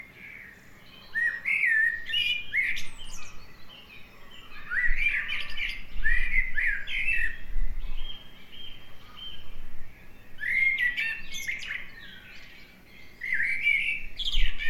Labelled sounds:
Common Blackbird (Turdus merula)
- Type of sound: song
- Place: Region Hannover (near Uetze), Niedersachsen, Germany
- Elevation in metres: 60
- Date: 2021-04-04 07:30
- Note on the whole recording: Morning chorus